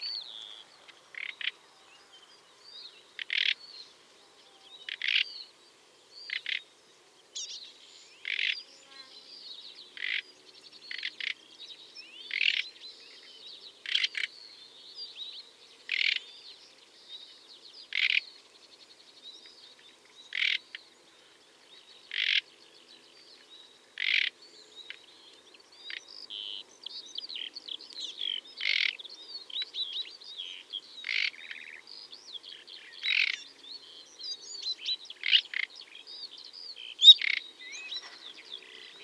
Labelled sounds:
Common Nightingale (Luscinia megarhynchos)
- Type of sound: alarm call
- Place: Moisson, Yvelines, Île-de-France, France
- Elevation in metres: 30
- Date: 2019-07-13 07:00